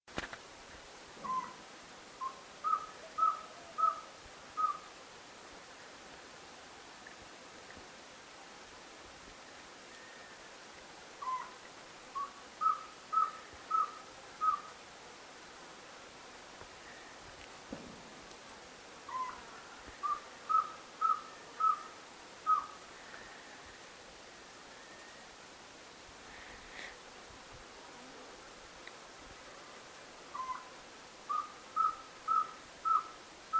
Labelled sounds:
Pale-billed Antpitta (Grallaria carrikeri)
- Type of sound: song
- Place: San Lorenzo, Amazonas, Peru
- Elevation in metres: 2800
- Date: 2014-08-28 09:00
- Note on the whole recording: In bamboo in temperate forest